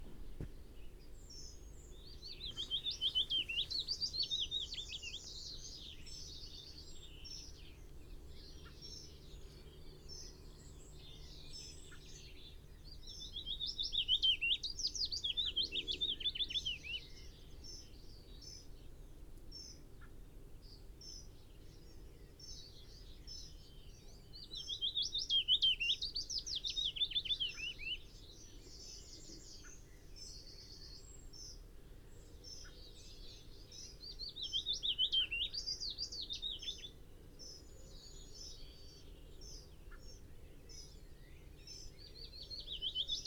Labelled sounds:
Willow Warbler (Phylloscopus trochilus)
- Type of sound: song
- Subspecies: trochilus
- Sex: male
- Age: adult
- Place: Ryedale District, (near Weaverthorpe), North Yorkshire, England, United Kingdom
- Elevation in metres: 100
- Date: 2020-06-02 08:30